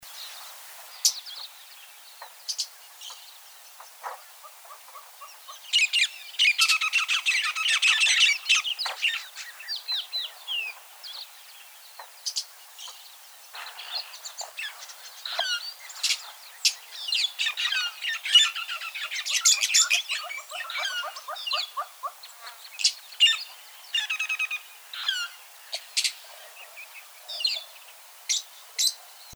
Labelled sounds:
Red-billed Buffalo Weaver (Bubalornis niger)
- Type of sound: call
- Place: Tarangire National Park, Manyara, Tanzania
- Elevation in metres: 1200
- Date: 2011-11-11 08:15
- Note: Habitat: dry woodland and savannah